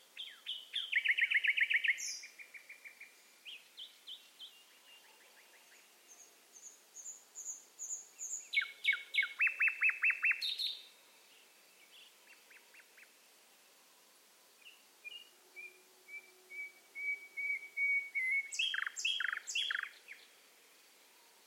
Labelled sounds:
Common Nightingale (Luscinia megarhynchos)
- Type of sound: song